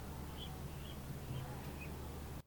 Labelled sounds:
Water Rail (Rallus aquaticus)
- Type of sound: nocturnal flight call
- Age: adult
- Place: Great Britain (near Knaresborough), North Yorkshire, England, United Kingdom
- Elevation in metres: 60
- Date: 2020-04-11 01:00
- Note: some amplification Water Rail?